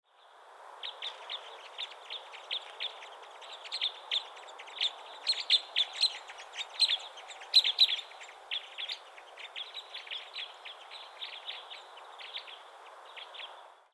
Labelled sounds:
Red Crossbill (Loxia curvirostra)
- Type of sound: flight call
- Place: Gmina Lipowiec Kościelny, Mława County, Masovian Voivodeship, Poland
- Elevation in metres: 160
- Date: 2014-02-14 12:00